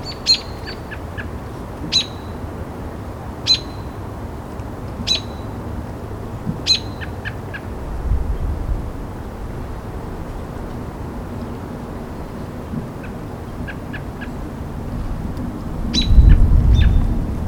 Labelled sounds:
American Robin (Turdus migratorius)
- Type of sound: call